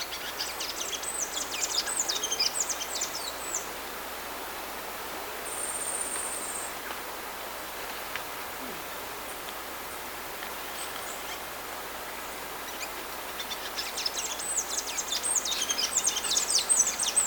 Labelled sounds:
Palm Tanager (Thraupis palmarum)
- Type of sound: song